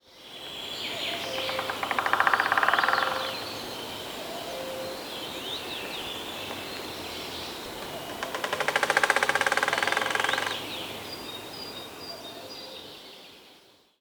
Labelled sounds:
White-backed Woodpecker (Dendrocopos leucotos)
- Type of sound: drumming
- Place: Uusimaa, Finland
- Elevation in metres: 10
- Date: 2021-01-01 00:00
- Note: Time and date changed, protecting the endangered species